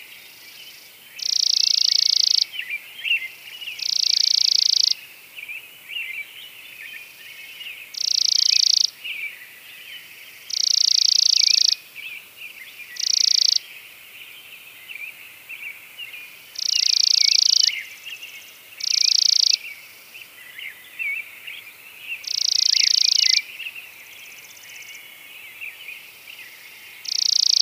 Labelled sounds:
Chipping Sparrow (Spizella passerina)
- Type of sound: song